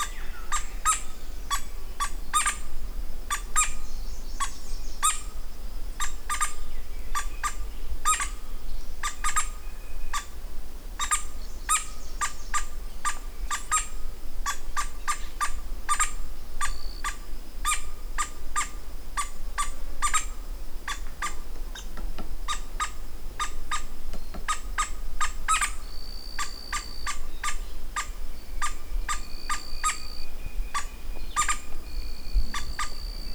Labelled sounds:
Guayaquil Woodpecker (Campephilus gayaquilensis)
- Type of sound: alarm call